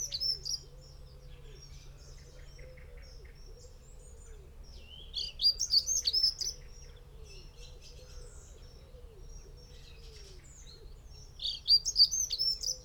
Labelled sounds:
Dunnock (Prunella modularis)